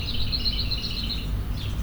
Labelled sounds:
Lesser Whitethroat (Curruca curruca)
- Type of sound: song
- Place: Trento (near Sopramonte), Trentino, Trentino-Alto Adige, Italy
- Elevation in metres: 600
- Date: 2020-05-21 08:40